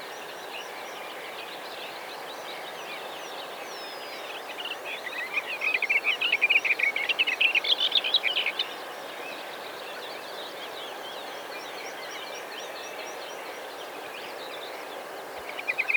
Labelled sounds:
Booted Warbler (Iduna caligata)
- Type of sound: song